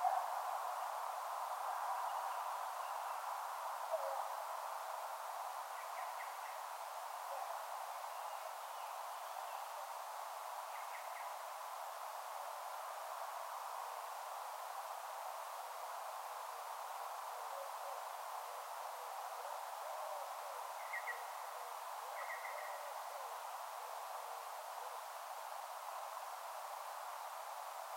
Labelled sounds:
European Green Woodpecker (Picus viridis)